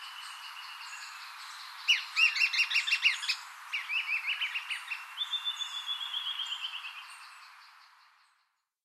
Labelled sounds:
Black-capped Piprites (Piprites pileata)
- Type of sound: song
- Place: Itatiaia National Park - Agulhas Negras road, Brazil
- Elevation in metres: 1600
- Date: 2015-12-12 07:40